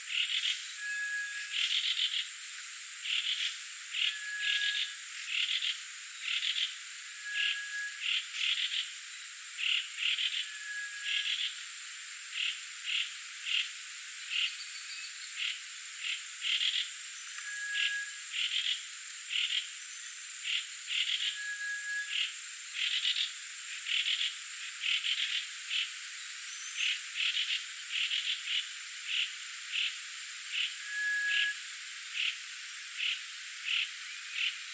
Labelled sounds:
Blue Vanga (Cyanolanius madagascarinus)
- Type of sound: call
- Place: Belon'i Tsiribihina, Toliara, Madagascar
- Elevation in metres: 20
- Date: 2015-11-16 12:00